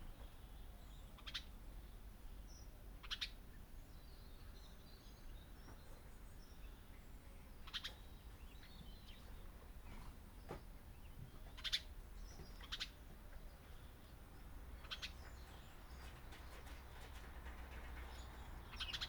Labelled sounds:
House Sparrow (Passer domesticus)